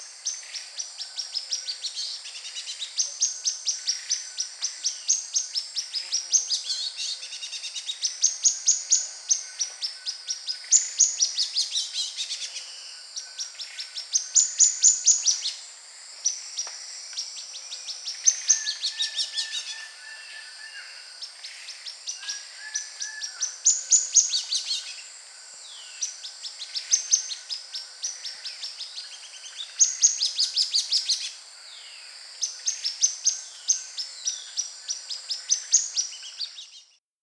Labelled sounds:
Plain Xenops (Xenops minutus)
- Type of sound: call, song
- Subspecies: obsoletus
- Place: Sani Lodge, Sucumbíos, Ecuador
- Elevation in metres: 240
- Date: 2019-05-18 10:00